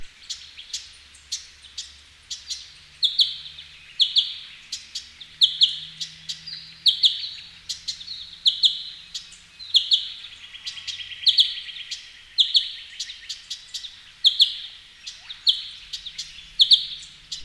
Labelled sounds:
New Holland Honeyeater (Phylidonyris novaehollandiae)
- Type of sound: call
- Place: Mount Wilson, New South Wales, Australia
- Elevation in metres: 1000
- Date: 2013-08-31 06:30